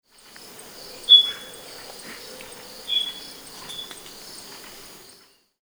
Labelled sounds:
Fiery-capped Manakin (Machaeropterus pyrocephalus)
- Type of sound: canto
- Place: Trilha Mata da Lagoa - Carajás, Parauapebas-PA, Pará, Brazil
- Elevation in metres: 680
- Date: 2017-05-14 09:45
- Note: habitat:Amazônia - Centro Xingu; recorder:Sony PCM-M10; microphone:Sennheiser ME-066; volume setting:7.; weather:Ensolarado